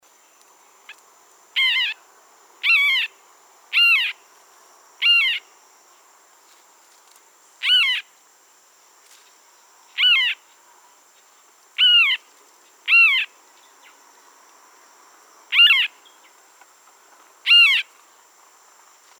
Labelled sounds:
Marsh Antwren (Formicivora acutirostris)
- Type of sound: call
- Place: Baía de Guaratuba. Rio São João, Brazil
- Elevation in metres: 0
- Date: 2002-08-28 14:12
- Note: Rio Sao Joao, c.15 km inland from mouth of bay. Calls by same birds after playback of earlier recording of call. This is Call B in our DVD-ROM 'Birds of Brazil'